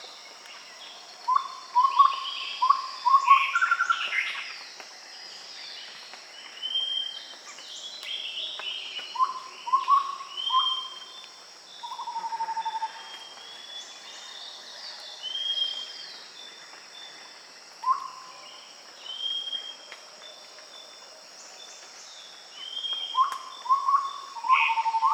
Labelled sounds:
Chestnut-rumped Babbler (Stachyris maculata)
- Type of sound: song